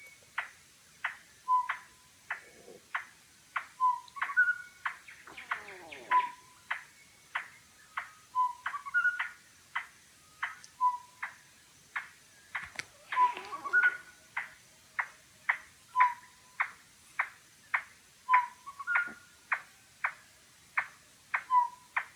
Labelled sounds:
Eastern Nicator (Nicator gularis)
- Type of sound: call
- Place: San Sebastian, Vilanculos, Inhambane, Mozambique
- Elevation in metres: 30
- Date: 2021-05-14 07:10
- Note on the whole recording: Non breeding call of bird, given while perched, tail pumping as it calls